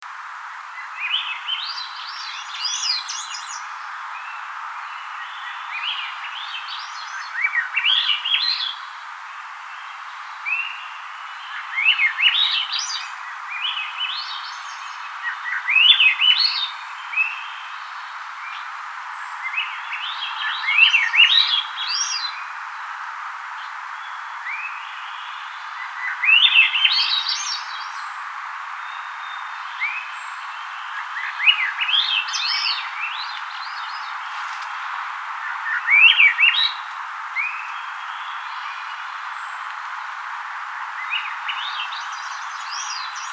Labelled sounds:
Swainson's Thrush (Catharus ustulatus)
- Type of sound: call, song
- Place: Smith Bybee Wetlands, North Portland, Multnomah County, Oregon, United States
- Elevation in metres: 0
- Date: 2020-07-22 11:15